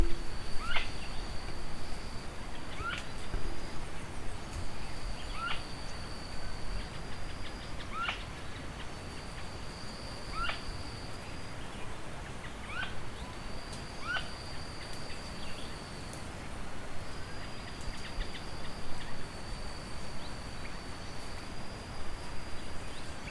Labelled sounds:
Colombian Chachalaca (Ortalis columbiana)
- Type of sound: call
- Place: Angostura, Antioquia, Colombia
- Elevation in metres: 1900
- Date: 2016-04-08 08:30
- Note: A single male perched in a tree of Cecropia sp at forest edge of montane forest. Different from individuals in the other recordings. Recording distance was 10 meters. Amplification did it (4 db)